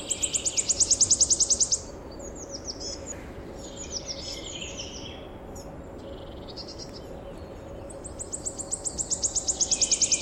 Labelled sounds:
Wood Warbler (Phylloscopus sibilatrix)
- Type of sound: song